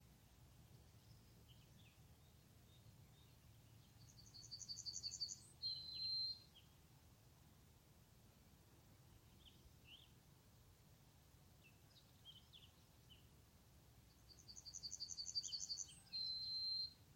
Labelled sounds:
Yellowhammer (Emberiza citrinella)
- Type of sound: song
- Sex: male
- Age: adult
- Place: Lindholmen, Sweden
- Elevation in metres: 30
- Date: 2023-05-15 07:00